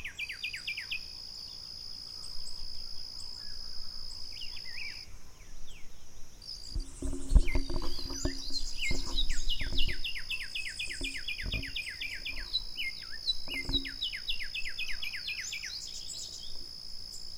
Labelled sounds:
Black-striped Sparrow (Arremonops conirostris)
- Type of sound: song